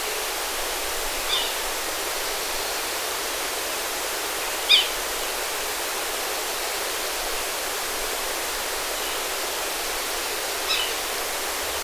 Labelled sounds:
Red-breasted Sapsucker (Sphyrapicus ruber)
- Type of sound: call
- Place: Sierra Nevada (near Greekstore), Placer County, California, United States
- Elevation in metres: 1600
- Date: 2021-06-17 05:30
- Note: South of the parking lot in thick pine forest near redwoods, distantly heard. Recording amplitude changed